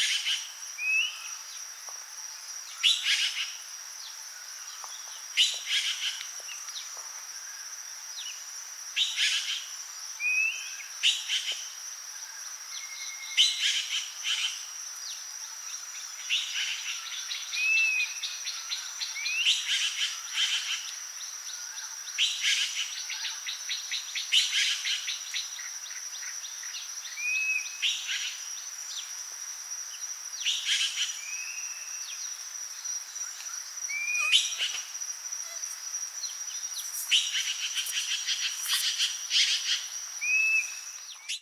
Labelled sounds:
Red-billed Blue Magpie (Urocissa erythroryncha)
- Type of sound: call